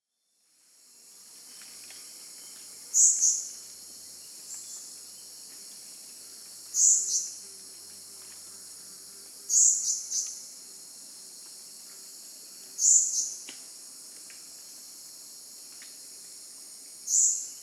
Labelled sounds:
Crimson-breasted Flowerpecker (Prionochilus percussus)
- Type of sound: call
- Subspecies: ignicapilla
- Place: Ulu Muda, Kedah (nr Earth Lodge), Malaysia
- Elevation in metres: 120
- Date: 2018-03-21 09:00